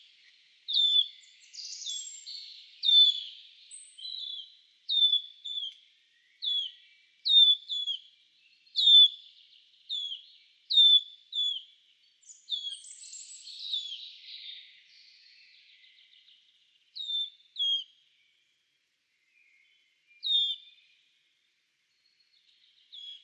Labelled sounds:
Wood Warbler (Phylloscopus sibilatrix)
- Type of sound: call